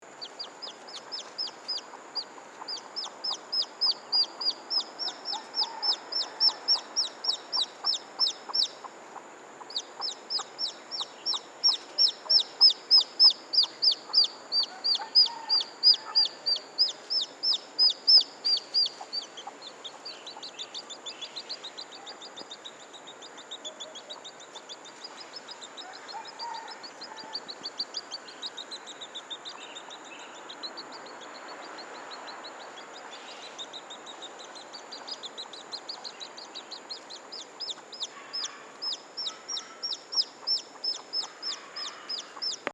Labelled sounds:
Red Junglefowl (Gallus gallus)
- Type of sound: call
- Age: juvenile
- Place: Singapore Botanic Gardens, Singapore
- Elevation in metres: 30
- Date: 2016-10-21 18:16
- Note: few day old chick trapped in shallow scupper drain. adult female can be heard in background following chick along the drain. male also hear in background